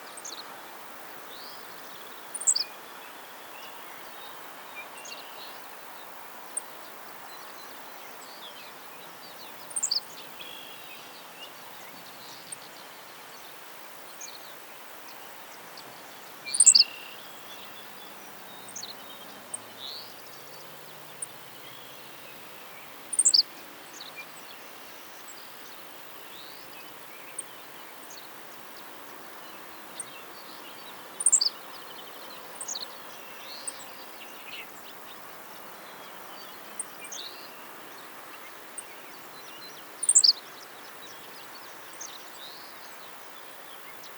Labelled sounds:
Henslow's Sparrow (Centronyx henslowii)